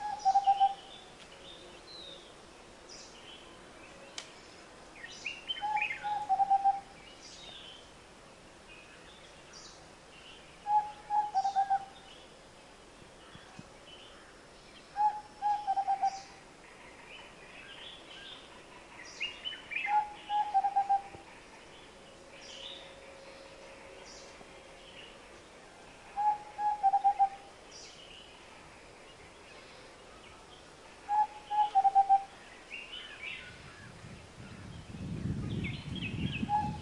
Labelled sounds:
Indian Scimitar Babbler (Pomatorhinus horsfieldii)
- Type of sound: song